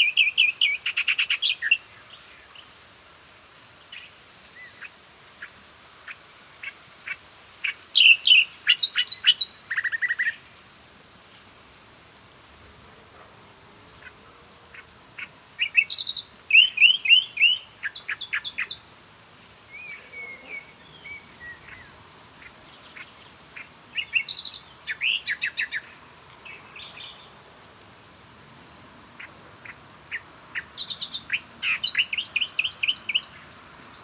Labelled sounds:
Australian Reed Warbler (Acrocephalus australis)
- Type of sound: song